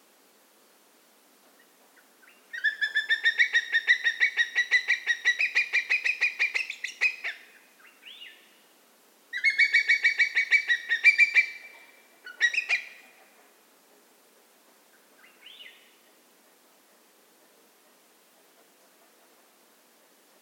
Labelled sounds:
Crowned Eagle (Stephanoaetus coronatus)
- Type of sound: call